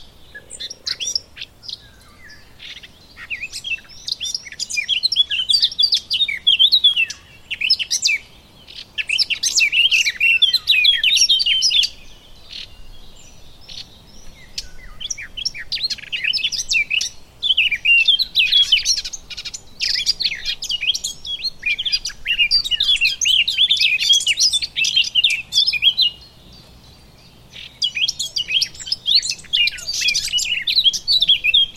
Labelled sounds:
Eurasian Blackcap (Sylvia atricapilla)
- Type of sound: song